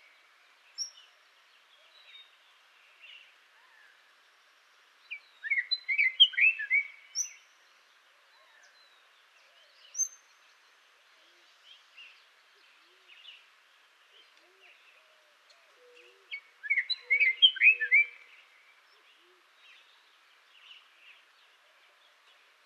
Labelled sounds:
Scott's Oriole (Icterus parisorum)
- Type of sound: song